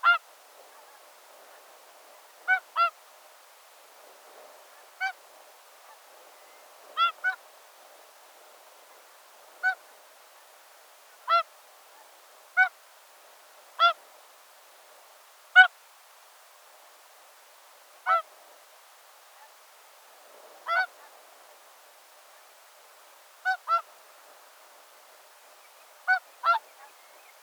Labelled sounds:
Whooper Swan (Cygnus cygnus)